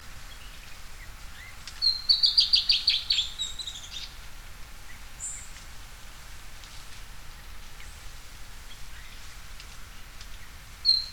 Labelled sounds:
Bertoni's Antbird (Drymophila rubricollis)
- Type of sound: song
- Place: Itatiaia National Park, Rio de Janeiro, Brazil
- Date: 2004-07-29 10:15
- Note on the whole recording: ID certainty 100%. (Archiv. tape 327 side A track 4 seq. A)